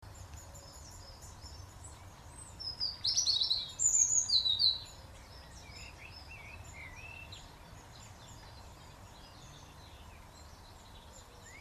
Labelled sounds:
European Robin (Erithacus rubecula)
- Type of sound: song
- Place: Sete Fontes, São Victor (near Braga) Braga, Portugal
- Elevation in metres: 220
- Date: 2020-05-20 13:32